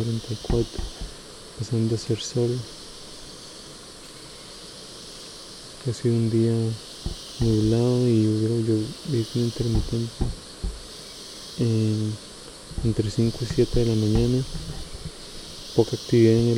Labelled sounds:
Long-billed Hermit (Phaethornis longirostris)
- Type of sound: song